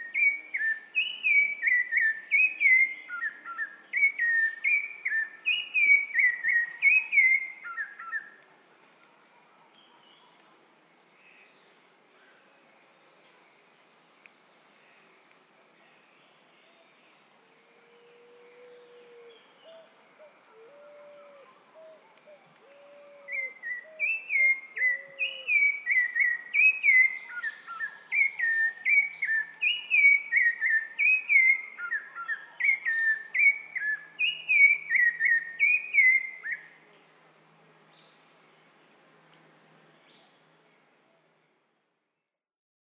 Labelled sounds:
Rufous-bellied Thrush (Turdus rufiventris)
- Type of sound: song